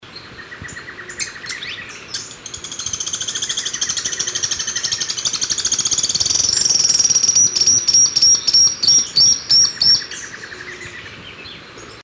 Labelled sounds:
Line-cheeked Spinetail (Cranioleuca antisiensis)
- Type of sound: chatter
- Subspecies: antisiensis
- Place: Loja: Celica mts: E Alamor: Tierra Colorada, Ecuador
- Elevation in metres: 1700
- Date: 1991-02-09 07:40